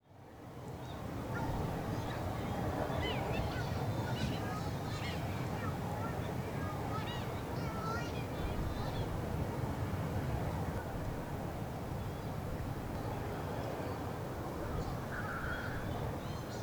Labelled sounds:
Scopoli's Shearwater (Calonectris diomedea)
- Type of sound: call, nocturnal flight call
- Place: Ventotene, Provincia di Latina, Lazio, Italy
- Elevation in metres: 70
- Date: 2023-04-15 22:00